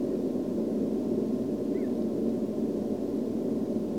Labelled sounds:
Little Bittern (Ixobrychus minutus)
- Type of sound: nocturnal flight call
- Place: Hachmühlen, Niedersachsen, Germany
- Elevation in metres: 110
- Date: 2021-05-09 03:21